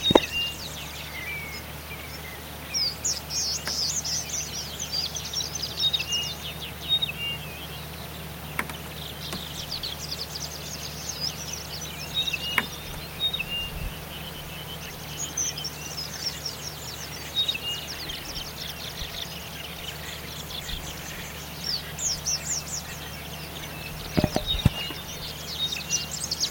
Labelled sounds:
Rosy-patched Bushshrike (Telophorus cruentus)
- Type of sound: song
- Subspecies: hilgerti
- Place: Samburu National Reserve, Kenya
- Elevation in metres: 900
- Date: 2023-04-06 15:00